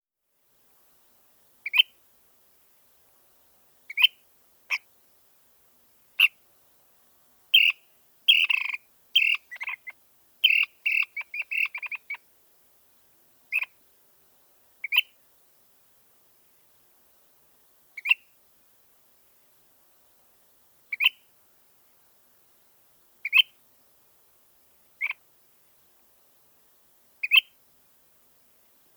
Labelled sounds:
Ash-throated Flycatcher (Myiarchus cinerascens)
- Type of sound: call
- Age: adult
- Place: Proctor Valley Rd, San Diego County, California, United States
- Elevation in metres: 170
- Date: 2023-05-23 05:36
- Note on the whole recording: calling at about sunrise